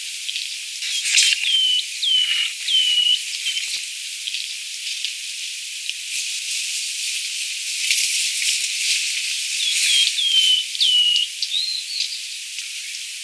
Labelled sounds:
Jerdon's Babbler (Chrysomma altirostre)
- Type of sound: song
- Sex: male
- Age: adult
- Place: Roing grassland, Arunachal Pradesh, India
- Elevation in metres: 190
- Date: 2024-02-06 09:00
- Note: two strophes of song